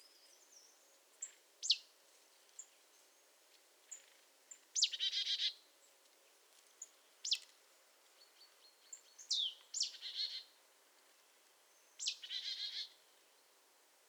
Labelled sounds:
Marsh Tit (Poecile palustris)
- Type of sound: call
- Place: Forêt Domaniale des Trois Pignons (near Arbonne-la-Forêt), Seine-et-Marne, Île-de-France, France
- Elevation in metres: 70
- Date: 2019-02-23 08:00